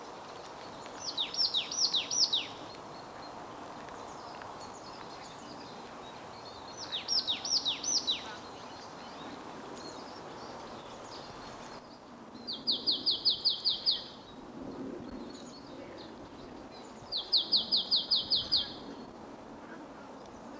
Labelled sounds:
Marsh Tit (Poecile palustris)
- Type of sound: song
- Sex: male
- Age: adult
- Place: Baarn, Baarn, Utrecht, Netherlands
- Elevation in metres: 10
- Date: 2023-03-29 15:26